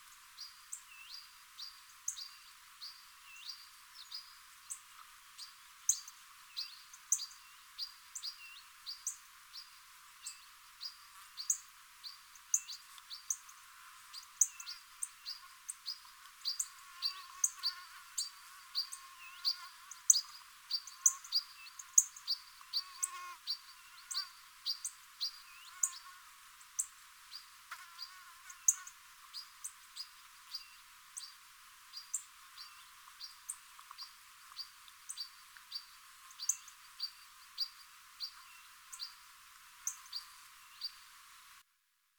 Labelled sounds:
Little Bunting (Emberiza pusilla)
- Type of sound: alarm call